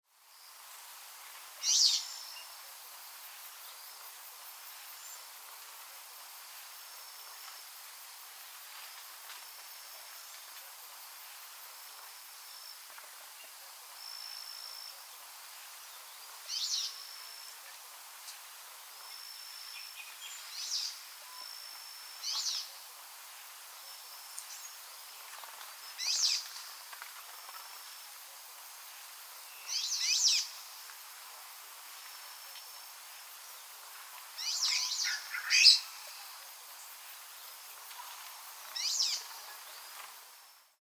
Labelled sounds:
Streaky Seedeater (Crithagra striolata)
- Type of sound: call
- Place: Rubanda, Kabale, Western Region, Uganda
- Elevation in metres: 2400
- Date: 2015-02-26 18:15
- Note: One (two?) individuals calling from the top of a small tree. Habitat: garden, fields